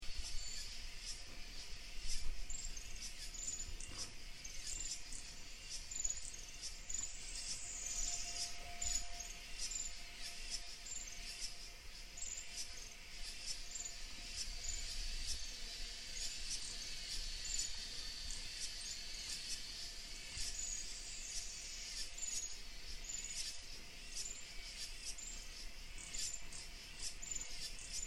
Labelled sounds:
Mottled Piculet (Picumnus nebulosus)
- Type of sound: call
- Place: Valle del Lunarejo, Rivera Department, Uruguay
- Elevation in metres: 300
- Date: 2013-03-11 13:00
- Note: Two birds foraging 20 meters up in large trees